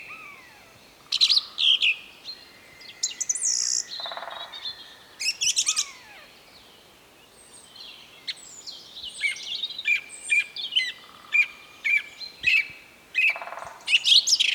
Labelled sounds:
Song Thrush (Turdus philomelos)
- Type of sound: song
- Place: Enschede, Enschede, Overijssel, Netherlands
- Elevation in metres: 30
- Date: 2019-03-02 07:00